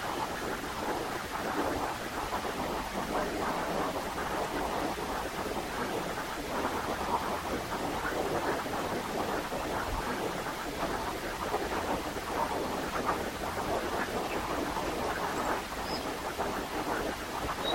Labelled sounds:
Semicollared Flycatcher (Ficedula semitorquata)